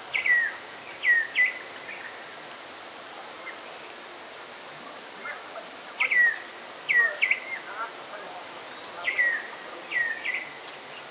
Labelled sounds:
African Emerald Cuckoo (Chrysococcyx cupreus)
- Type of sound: song